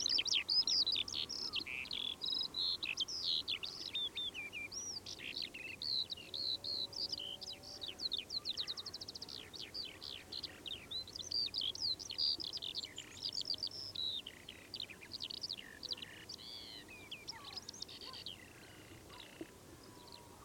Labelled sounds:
Eurasian Skylark (Alauda arvensis)
- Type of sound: song
- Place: Courtils, Manche, Normandie, France
- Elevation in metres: 10
- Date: 2022-02-11 15:30